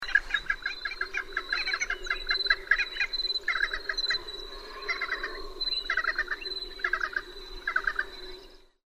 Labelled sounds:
Red-necked Spurfowl (Pternistis afer)